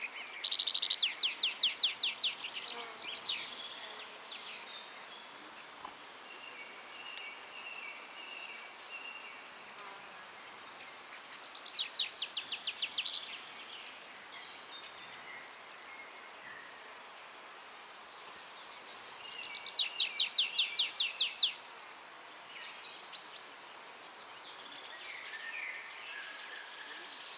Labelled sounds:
Tree Pipit (Anthus trivialis)
- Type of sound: song